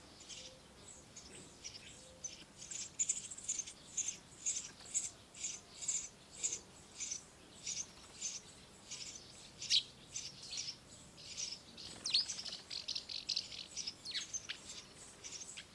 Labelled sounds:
Eurasian Tree Sparrow (Passer montanus)
- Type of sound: call
- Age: adult, nestling
- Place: Gmina Krzemieniewo (near Bojanice), leszczyński, Wielkopolskie, Poland
- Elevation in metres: 100
- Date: 2022-07-22 08:06
- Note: Small orchard in a small village. Nestlings in a nest box placed on a birch. During feeding by adult bird. Left recorder Zoom H5+Sennheiser MKE 600. No edit. The same birds as on XC741691, XC741692, XC741693, XC741695